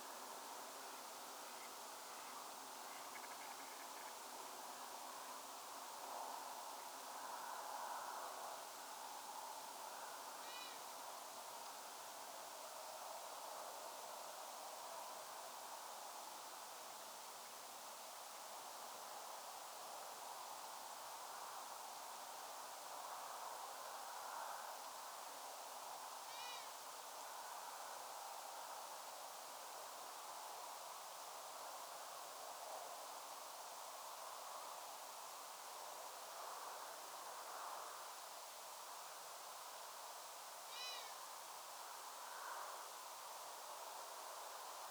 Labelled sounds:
Long-eared Owl (Asio otus)
- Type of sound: song